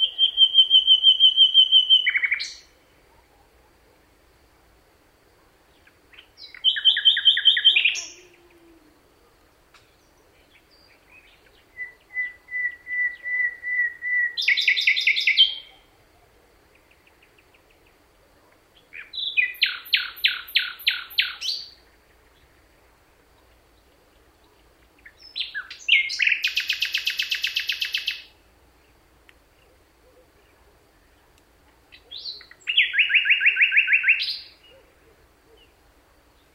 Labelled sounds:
Common Nightingale (Luscinia megarhynchos)
- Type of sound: song